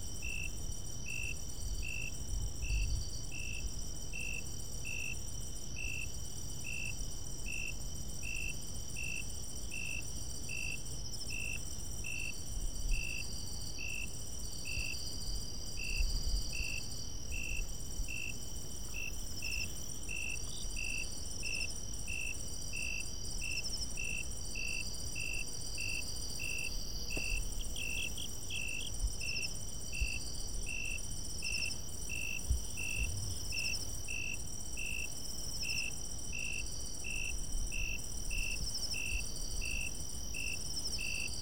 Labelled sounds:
Oecanthus indicus
- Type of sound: calling song
- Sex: male
- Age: adult
- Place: Lampang, Doi Khun Tan, Thailand
- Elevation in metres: 900
- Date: 1993-09-16
- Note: Filename: 0698oeca.wav; light: dark; tape no.: SO6/93; filter: cut below 500 Hz; + 3 Arten; M Beleg